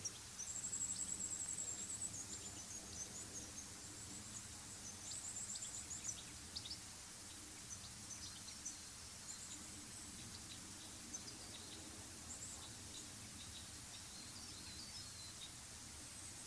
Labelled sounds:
Coal Tit (Periparus ater)